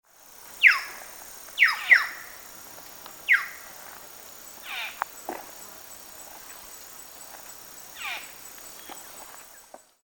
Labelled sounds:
Azure-naped Jay (Cyanocorax heilprini)
- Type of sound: canto
- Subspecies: hafferi
- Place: Linha C-30, Brazil
- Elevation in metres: 100
- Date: 2018-08-04 18:10